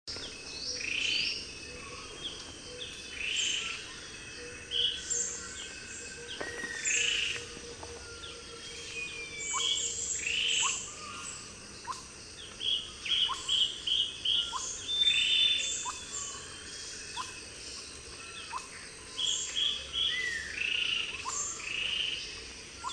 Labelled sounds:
Plain Greenbul (Eurillas curvirostris)
- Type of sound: call
- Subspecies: leonina
- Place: New Eddubiase Forest South entrance, Ghana
- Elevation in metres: 195
- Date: 2016-01-16 07:24